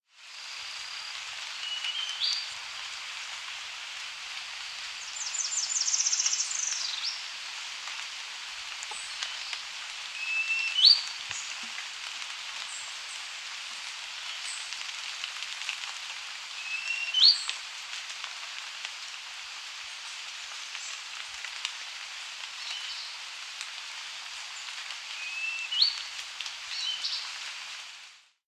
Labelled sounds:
Peruvian Tyrannulet (Zimmerius viridiflavus)